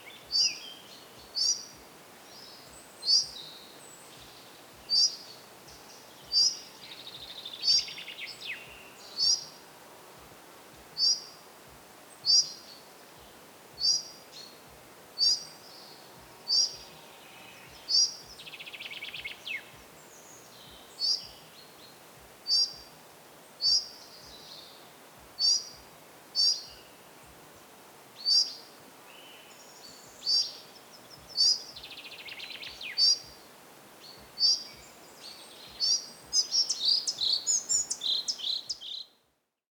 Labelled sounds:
Semicollared Flycatcher (Ficedula semitorquata)
- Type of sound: call